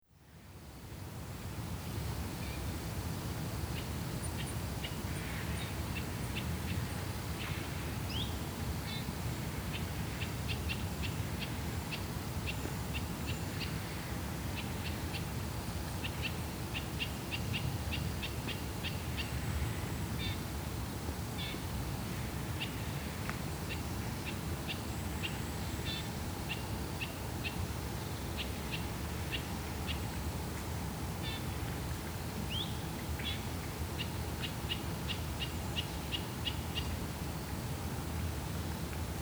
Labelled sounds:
Garden Warbler (Sylvia borin)
- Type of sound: alarm call
- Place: Naturpark Stromberg-Heuchelberg, Baden-Württemberg, Germany
- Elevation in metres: 420
- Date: 2015-08-14
- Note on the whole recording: Reason for alarm unknown, maybe small ground predator (Weasel?). Hidden in brush. Mixed forest. Morning